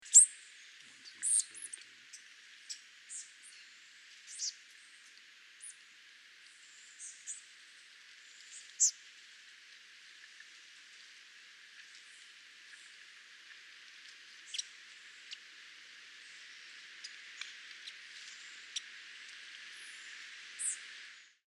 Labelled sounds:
Silver-throated Tanager (Tangara icterocephala)
- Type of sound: call
- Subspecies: oresbia
- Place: Altos del Maria area, Panama
- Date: 2015-02-26 11:00